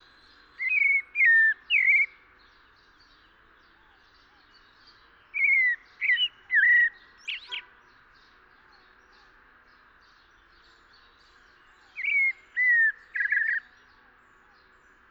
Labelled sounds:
Rufous-backed Thrush (Turdus rufopalliatus)
- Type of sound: song
- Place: Lomas de Bezares Miguel Hidalgo Mexico city, Mexico
- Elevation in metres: 2500
- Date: 2018-05-28 08:30
- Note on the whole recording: wildtronics mono amplified TAscam DR05 Audacity normalized -2 db and aufilter